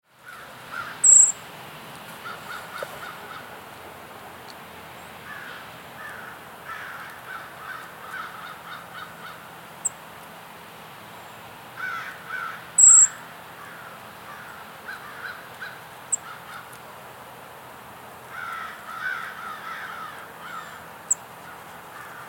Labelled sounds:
Brown Creeper (Certhia americana)
- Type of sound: call
- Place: Powderhorn Park, Minneapolis, Hennepin, Minnesota, United States
- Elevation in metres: 250
- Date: 2011-12-12 09:00
- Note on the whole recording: natural calls while foraging on the trunk of a large cotonwood tree in an urban park